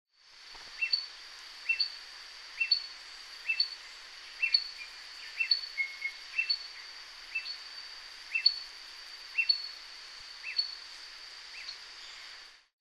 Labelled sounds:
Willcocks's Honeyguide (Indicator willcocksi)
- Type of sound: song
- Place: Buhoma, Bwindi Impenetrable Forest, Uganda
- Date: 2022-06-27 09:00